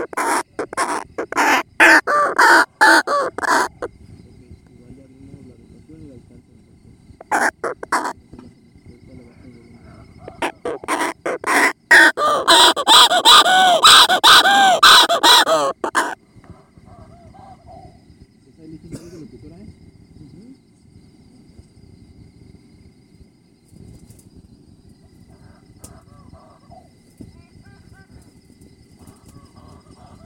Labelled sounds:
Townsend's Shearwater (Puffinus auricularis)
- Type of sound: call